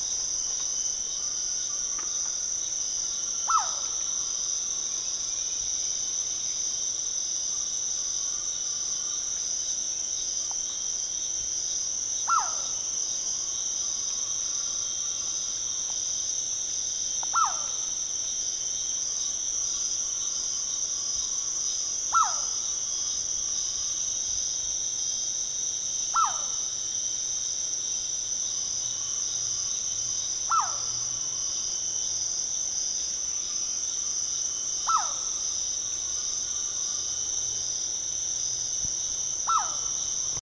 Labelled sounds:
Malayan Banded Pitta (Hydrornis irena)
- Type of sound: song